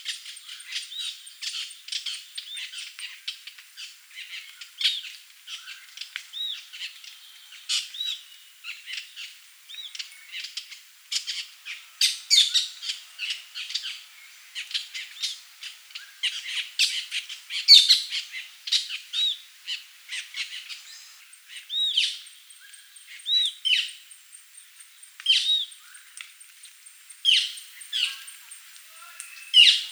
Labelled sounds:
Metallic Starling (Aplonis metallica)
- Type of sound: call